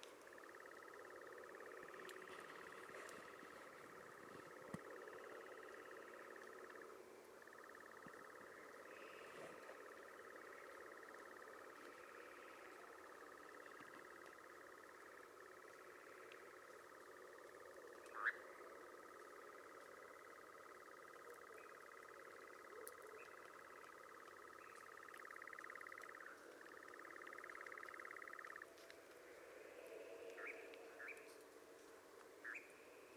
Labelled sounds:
European Nightjar (Caprimulgus europaeus)
- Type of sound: song